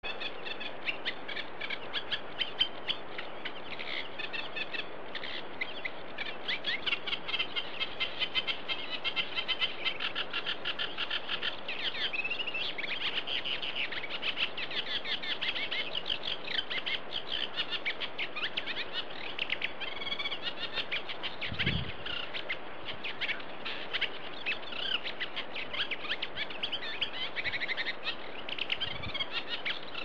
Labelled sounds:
Eurasian Reed Warbler (Acrocephalus scirpaceus)
- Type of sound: song
- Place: Poretskiy Rayon, Chuvashia, Russian Federation
- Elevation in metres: 80
- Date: 2007-06-17 09:00